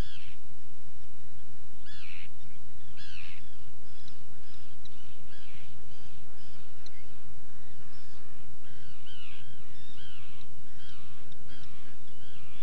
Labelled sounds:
Common Tern (Sterna hirundo)
- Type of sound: flight call